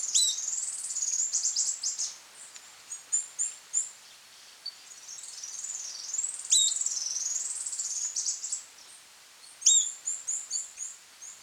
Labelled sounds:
Citrine Warbler (Myiothlypis luteoviridis)
- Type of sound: song